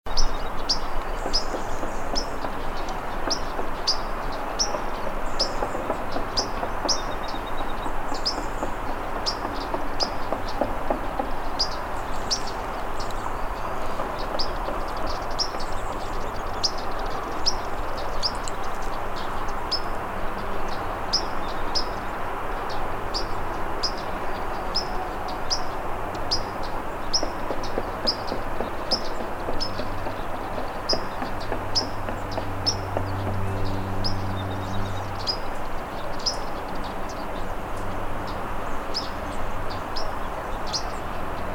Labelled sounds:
White-crowned Sparrow (Zonotrichia leucophrys)
- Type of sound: call
- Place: Swan Lake, Victoria, Vancouver Island, BC, Canada
- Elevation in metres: 30
- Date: 2012-09-11 08:55
- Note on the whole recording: HY bird, only seen distantly; perhaps gambelii - sound quality maybe slightly different than typical pugetensis calls? Recorded on a Marantz PMD661 recorder using a Sennheiser ME66 microphone